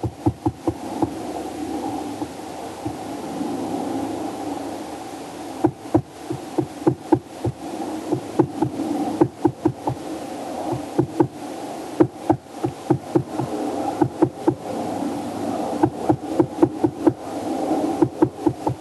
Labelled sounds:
Black Woodpecker (Dryocopus martius)
- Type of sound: drumming